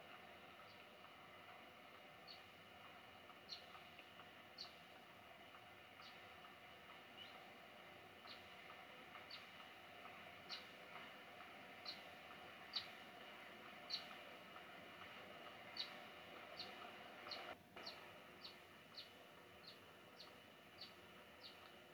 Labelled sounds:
Eastern Bonelli's Warbler (Phylloscopus orientalis)
- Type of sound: call
- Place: Tse'elim Center (near Tze'elim), Be'er Sheva, South District, Israel
- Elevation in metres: 150
- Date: 1983-04-04 09:00